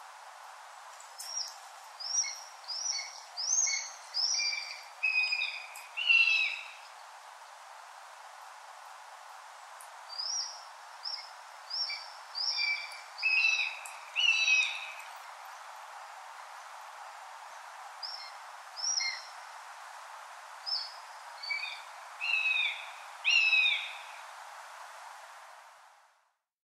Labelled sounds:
Common Buzzard (Buteo buteo)
- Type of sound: begging call